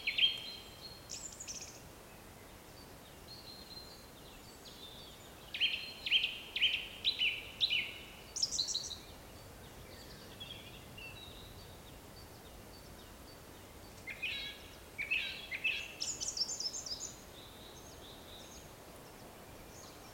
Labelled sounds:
Song Thrush (Turdus philomelos)
- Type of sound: song